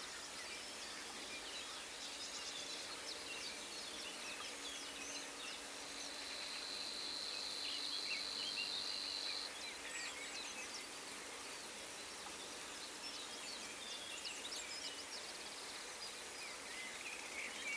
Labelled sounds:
Savi's Warbler (Locustella luscinioides)